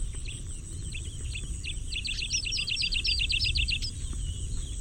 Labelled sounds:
Grey Emutail (Bradypterus seebohmi)
- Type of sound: song
- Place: Bealanana, Bealanana, Mahajanga, Madagascar
- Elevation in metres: 1200
- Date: 2017-11-12 13:30